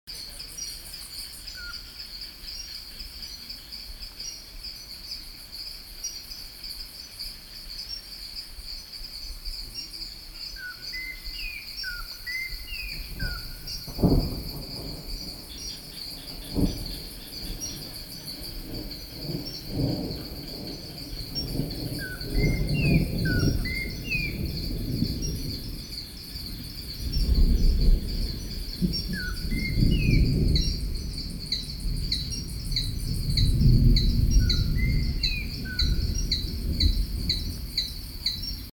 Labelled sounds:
Greater Vasa Parrot (Coracopsis vasa)
- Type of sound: song
- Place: Vohiparara Section, Ranomafana National Park, Madagascar
- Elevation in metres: 1100
- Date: 2021-01-13 17:15